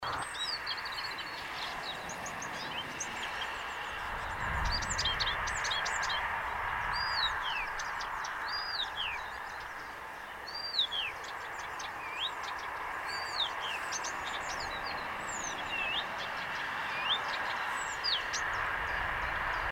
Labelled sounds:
Blyth's Reed Warbler (Acrocephalus dumetorum)
- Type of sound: song
- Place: London Borough of Redbridge (near London), Greater London, England, United Kingdom
- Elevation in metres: 20
- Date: 2014-05-29 13:30